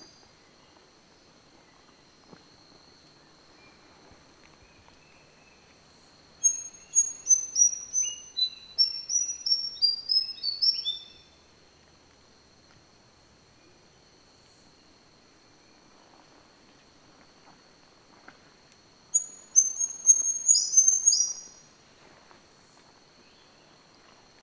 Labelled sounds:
Rufous Fantail (Rhipidura rufifrons)
- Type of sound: song